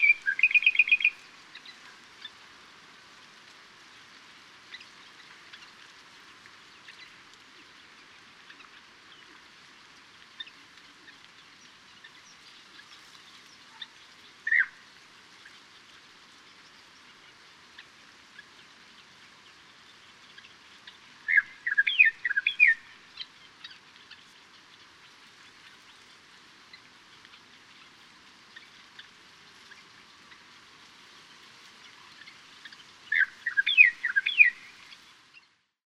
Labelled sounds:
Lesser Swamp Warbler (Acrocephalus gracilirostris)
- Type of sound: song